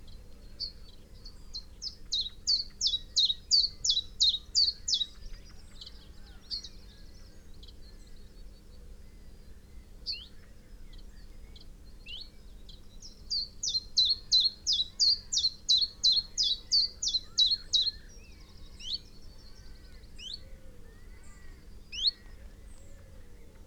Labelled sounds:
Common Chiffchaff (Phylloscopus collybita)